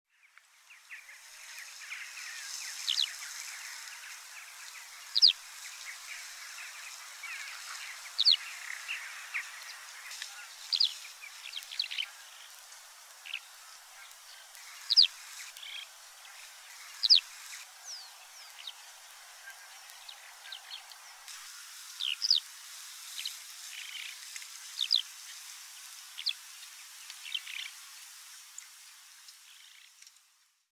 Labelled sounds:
Eurasian Skylark (Alauda arvensis)
- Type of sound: call, flight call
- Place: Berlare, East Flanders, Flemish Region, Belgium
- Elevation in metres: 0
- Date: 2006-04-15 16:00
- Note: Locatie: akkers koningstraat Overmere